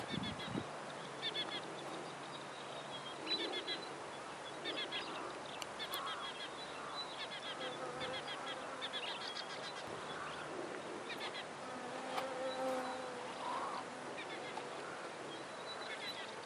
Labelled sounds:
Banded Martin (Neophedina cincta)
- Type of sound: call
- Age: juvenile
- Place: Aliwal North, Drakensberg District, Eastern Cape, South Africa
- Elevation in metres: 1800
- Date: 2017-01-21 09:00